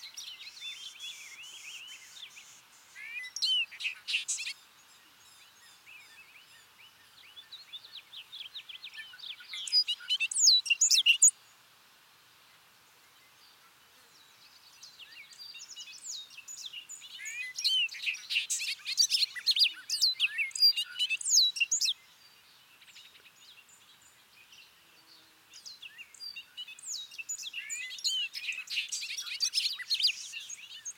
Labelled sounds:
Bobolink (Dolichonyx oryzivorus)
- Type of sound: song